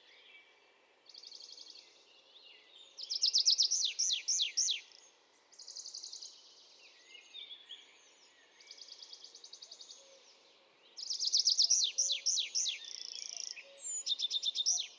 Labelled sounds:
Tree Pipit (Anthus trivialis)
- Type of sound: song